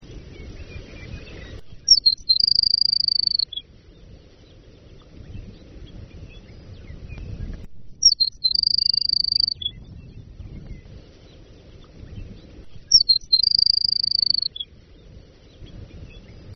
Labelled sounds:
Baird's Sparrow (Centronyx bairdii)
- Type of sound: song
- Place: Minot, North Dakota, United States
- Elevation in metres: 575
- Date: 2006-03-06 05:30
- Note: Lostwood National Wildlife refuge, west of Minot